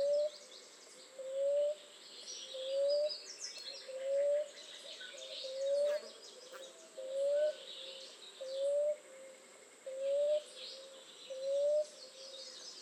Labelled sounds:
Common Ground Dove (Columbina passerina)
- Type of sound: song